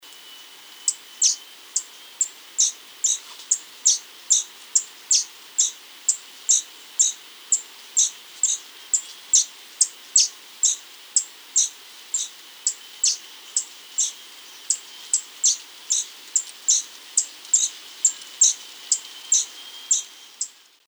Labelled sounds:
Green-crowned Plovercrest (Stephanoxis lalandi)
- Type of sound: song
- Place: Brazil Serra dos Orgaos National Park. Teresopolis, Brazil
- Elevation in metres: 1400
- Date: 1999-06-29 12:30